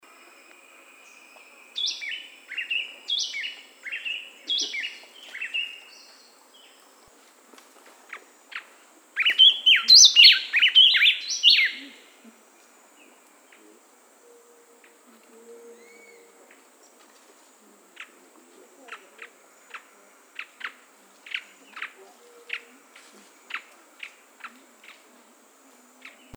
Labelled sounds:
Buff-breasted Wren (Cantorchilus leucotis)
- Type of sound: call, song
- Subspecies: venezuelanus
- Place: Hato Pinero, Bosque Mataje, Cojedes, Venezuela
- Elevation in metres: 70
- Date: 2008-01-26 17:30
- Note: Duet from pair followed by calls. Probably in response to playback of Chondroheirax. Unseen in dense understory of deciduous forest along stream